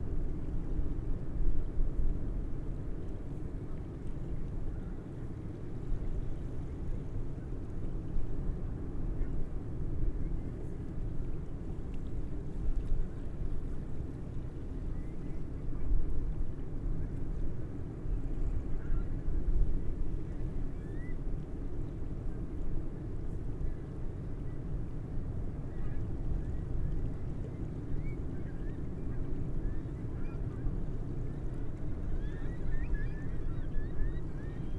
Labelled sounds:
Pink-footed Goose (Anser brachyrhynchus)